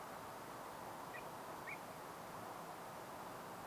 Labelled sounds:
Pied Avocet (Recurvirostra avosetta)
- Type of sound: nocturnal flight call
- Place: Lokeren, Oost-Vlaanderen, Vlaanderen, Belgium
- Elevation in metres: 10
- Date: 2020-05-26 23:00